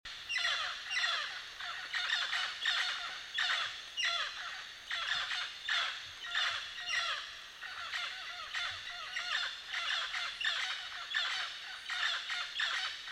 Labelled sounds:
Southern Mealy Amazon (Amazona farinosa)